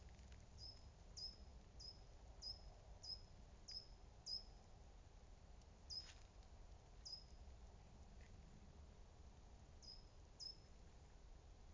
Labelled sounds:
Short-toed Treecreeper (Certhia brachydactyla)
- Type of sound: call
- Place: Rosenlund, Helsingborg, Skåne län, Sweden
- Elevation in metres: 50
- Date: 2020-11-28 12:00